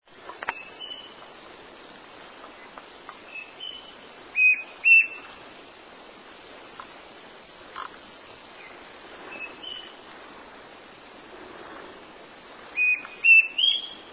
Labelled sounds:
Brown-banded Antpitta (Grallaria milleri)
- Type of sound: song
- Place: Ibague, Tolima, Corregimiento de Juntas, Reserva Forestal El Palmar, Colombia
- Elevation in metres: 2600
- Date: 2010-03-09 14:46
- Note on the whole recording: Al fondo se escucha la pista usada para el play back